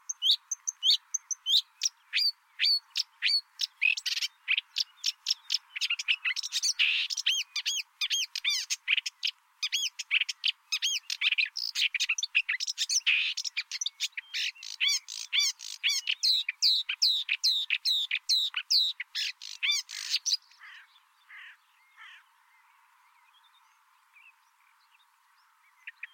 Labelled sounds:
Marsh Warbler (Acrocephalus palustris)
- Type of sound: song